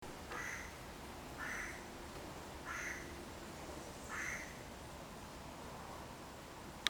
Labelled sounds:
Guadeloupe Woodpecker (Melanerpes herminieri)
- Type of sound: alarm call, call
- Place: Petit Bourg, Petit-Bourg, Basse-Terre, France
- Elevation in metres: 110
- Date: 2016-02-19 15:00